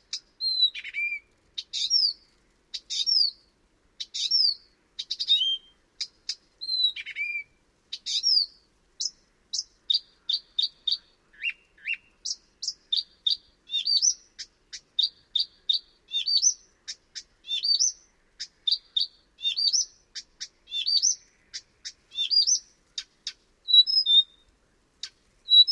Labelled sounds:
Blyth's Reed Warbler (Acrocephalus dumetorum)
- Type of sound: song